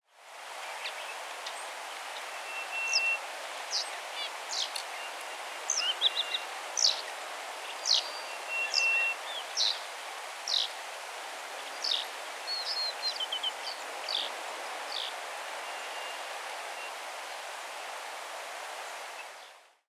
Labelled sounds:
Fairy Martin (Petrochelidon ariel)
- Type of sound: call
- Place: Stud Creek, Sturt National Park, New South Wales, Australia
- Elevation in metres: 120
- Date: 2020-08-28 10:00